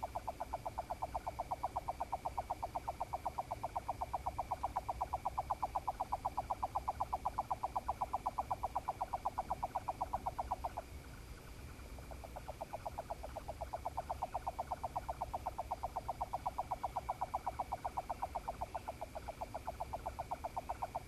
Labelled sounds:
Red-necked Nightjar (Caprimulgus ruficollis)